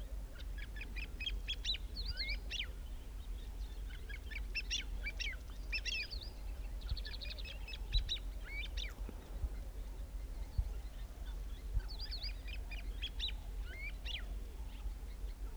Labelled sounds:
Grey-winged Francolin (Scleroptila afra)
- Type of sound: call